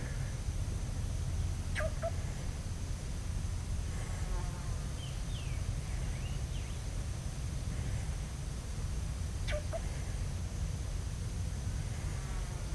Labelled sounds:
Philippine Coucal (Centropus viridis)